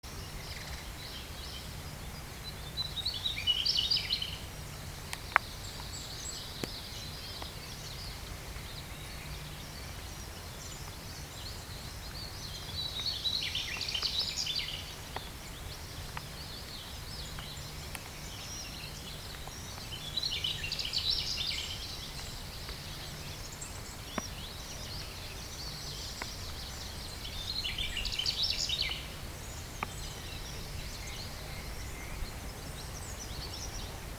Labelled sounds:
Mugimaki Flycatcher (Ficedula mugimaki)
- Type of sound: song
- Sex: male
- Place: Gornyy Khutor, Chernigovskiy rayon, Primorskiy kray, Russian Federation
- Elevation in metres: 180
- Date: 2015-05-19 10:00